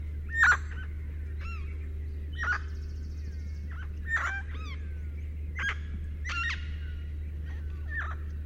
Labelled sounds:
Greater Vasa Parrot (Coracopsis vasa)
- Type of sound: call
- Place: Oichili, Ngazidja, Comoros
- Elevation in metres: 1900
- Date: 2017-10-10 08:00